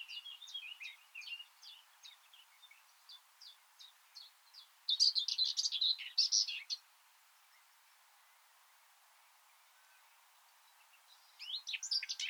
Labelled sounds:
Common Whitethroat (Curruca communis)
- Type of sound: song